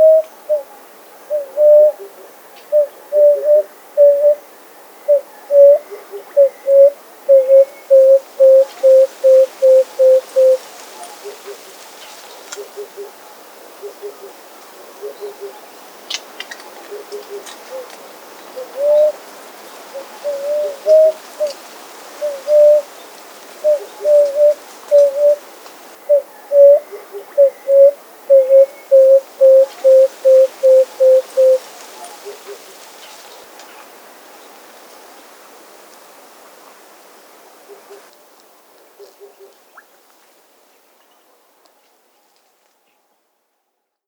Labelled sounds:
Black-billed Wood Dove (Turtur abyssinicus)
- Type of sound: song